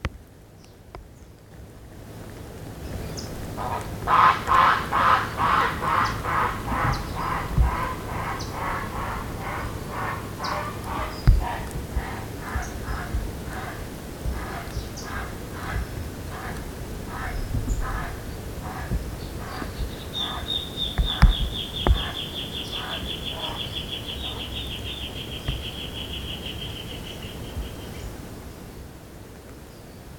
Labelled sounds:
Cocoi Heron (Ardea cocoi)
- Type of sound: flight call, song
- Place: Victoria, Entre Ríos, Argentina
- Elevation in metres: 10
- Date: 2021-08-03 12:00